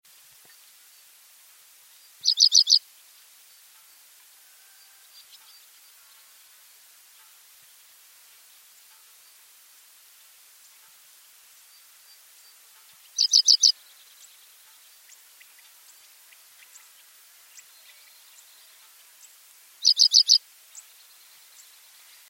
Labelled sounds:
African Pipit (Anthus cinnamomeus)
- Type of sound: call
- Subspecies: bocagii
- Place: Wakkerstroom, South Africa
- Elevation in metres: 1760
- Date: 2010-01-02 9:09